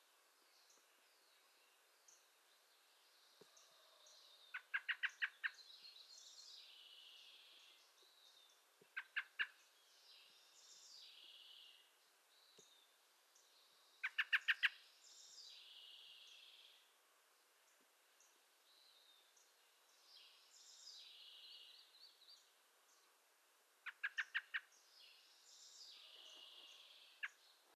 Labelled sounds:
American Robin (Turdus migratorius)
- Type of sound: call